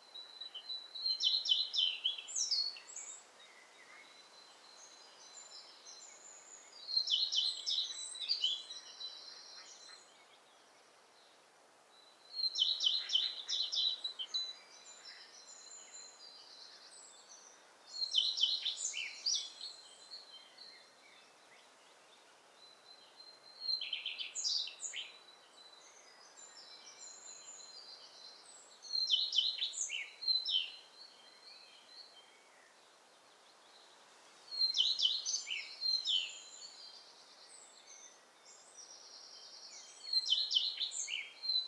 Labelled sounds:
Common Redstart (Phoenicurus phoenicurus)
- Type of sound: song